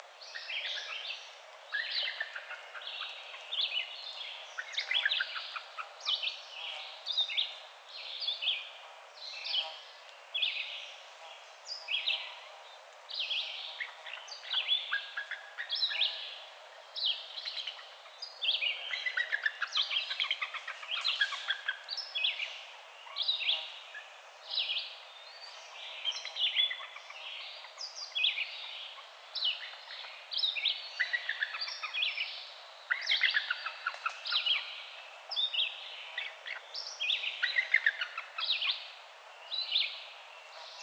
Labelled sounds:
Bald Eagle (Haliaeetus leucocephalus)
- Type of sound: call
- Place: Crow's Nest Natural Area Preserve, Stafford County, Virginia, United States
- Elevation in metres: 40
- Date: 2015-05-16 10:00
- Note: Field Number: VA2015 JRS 08; calls from nest; REVI is louder, but BAEA is focus of the recording